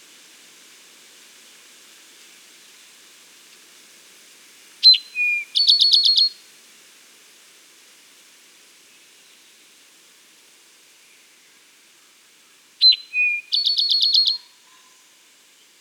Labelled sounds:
Eastern Towhee (Pipilo erythrophthalmus)
- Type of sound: song